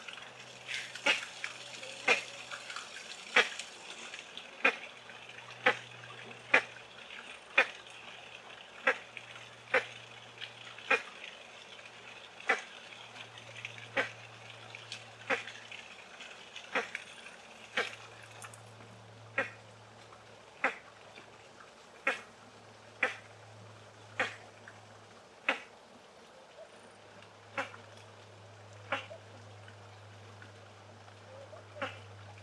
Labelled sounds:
African Finfoot (Podica senegalensis)
- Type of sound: call
- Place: Blue Crane Route Local Municipality (near Kommadagga), Western District, Eastern Cape, South Africa
- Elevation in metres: 440
- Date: 2022-05-04 11:30
- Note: Finfoot heard calling from a very overgrown canal of the Little Fish River about 4 of 5 m from where other side a very dense bush. It eventually moved away very fast and at the end of this recording it was quite far. Recorded on a very calm warm autumn morning from a narrow road that runs parallel to the overgrown canal